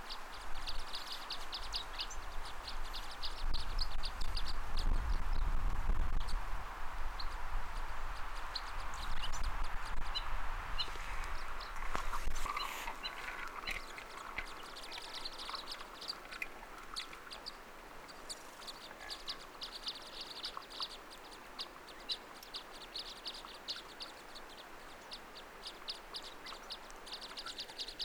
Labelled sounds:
Red Crossbill (Loxia curvirostra)
- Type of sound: call